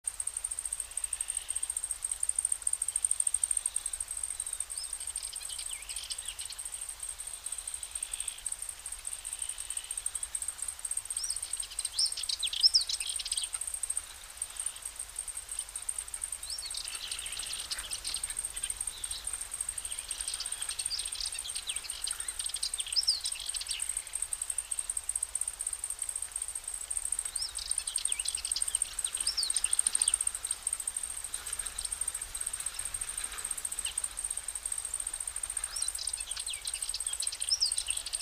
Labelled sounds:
Sardinian Warbler (Curruca melanocephala)
- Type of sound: song
- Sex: male
- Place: bollullos par del condado, huelva, andalucía, Spain
- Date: 2016-06-25